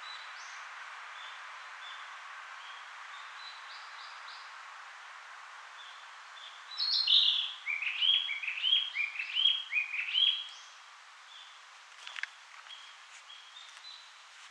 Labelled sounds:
Narcissus Flycatcher (Ficedula narcissina)
- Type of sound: song